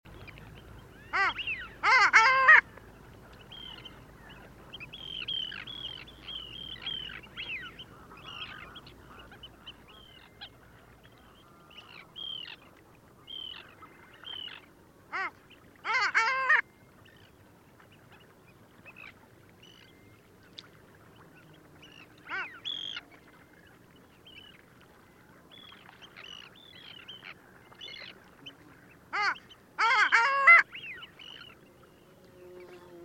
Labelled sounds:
Long-tailed Duck (Clangula hyemalis)
- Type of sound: song
- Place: Mývatn, Iceland
- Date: 2011-05-31 14:44